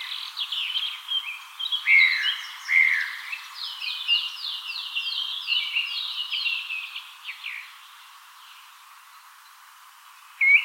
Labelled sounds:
Song Thrush (Turdus philomelos)
- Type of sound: song